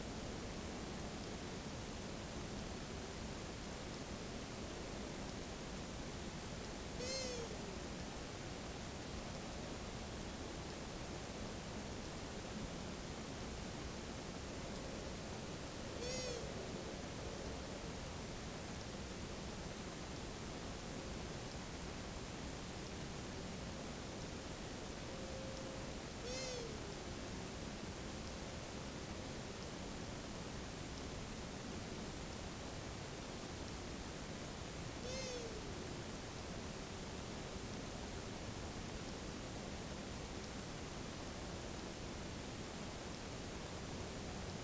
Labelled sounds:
Long-eared Owl (Asio otus)
- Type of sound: song